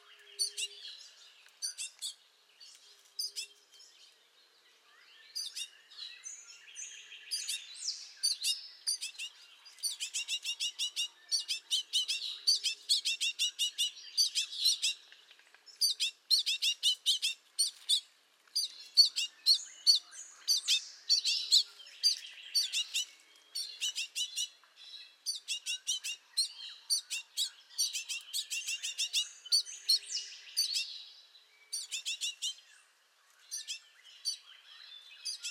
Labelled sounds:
Black-headed Siskin (Spinus notatus)
- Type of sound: call